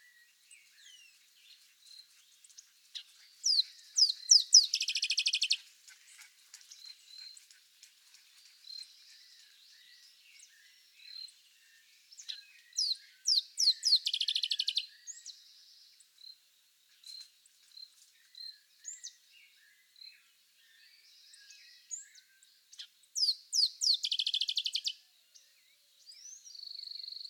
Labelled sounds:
White-throated Towhee (Melozone albicollis)
- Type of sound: song